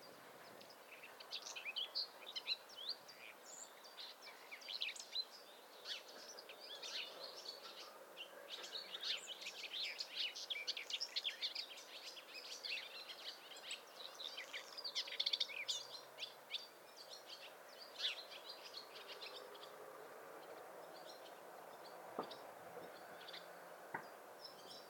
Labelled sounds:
Common Whitethroat (Curruca communis)
- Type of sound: song